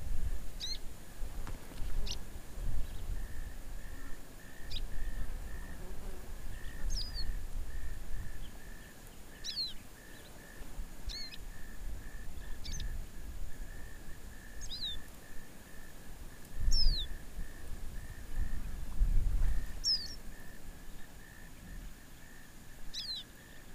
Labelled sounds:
Pearly-bellied Seedeater (Sporophila pileata)
- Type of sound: song